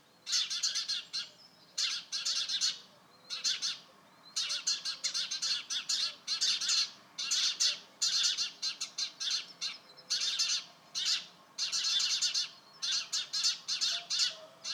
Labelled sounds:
House Sparrow (Passer domesticus)
- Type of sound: alarm call